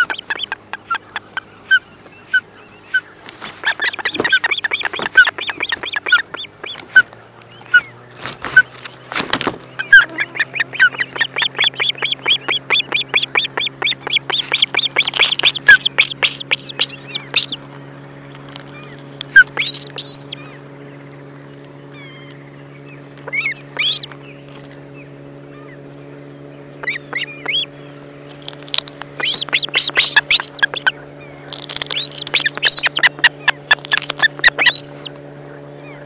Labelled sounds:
Western Osprey (Pandion haliaetus)
- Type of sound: call